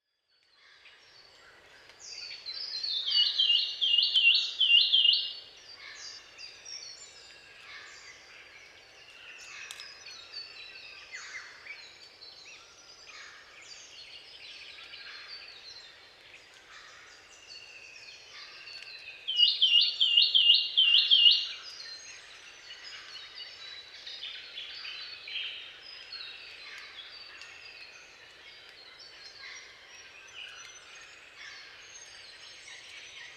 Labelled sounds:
Leaden Flycatcher (Myiagra rubecula)
- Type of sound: song
- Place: Yuraygir National Park, New South Wales, Australia
- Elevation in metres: 10
- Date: 2015-10-17 08:30